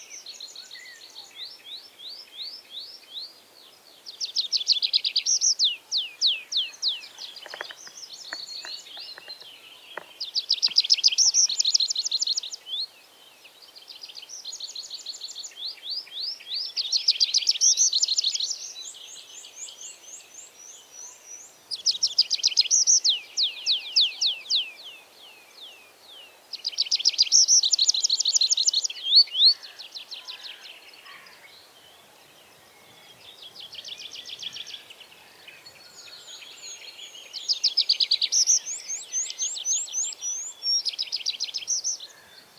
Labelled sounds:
Tree Pipit (Anthus trivialis)
- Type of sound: song